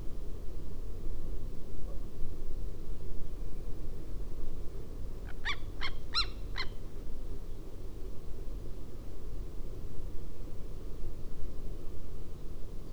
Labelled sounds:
Sandwich Tern (Thalasseus sandvicensis)
- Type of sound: call, flight call, Ocean
- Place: Rosslare Harbour, Wexford, County Wexford, Ireland
- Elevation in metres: 20
- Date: 2023-05-09 04:00